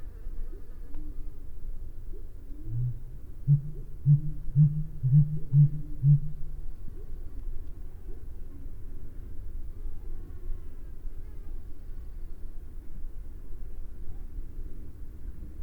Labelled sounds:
Sooty Grouse (Dendragapus fuliginosus)
- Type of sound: booming hoots
- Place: May Lake, Yosemite NP, California, United States
- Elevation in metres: 2700
- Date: 2008-07-01 08:03
- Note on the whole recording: Displaying from the top of a large boulder, alternating songs with a neighbor for more than an hour